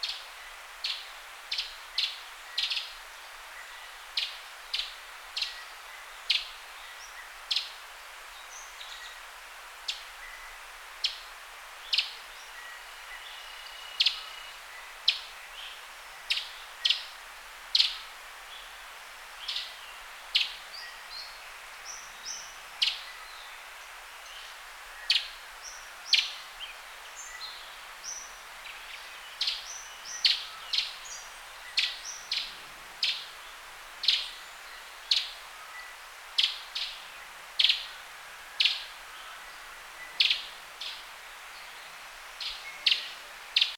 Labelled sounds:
Evergreen Forest Warbler (Bradypterus lopezi)
- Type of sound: call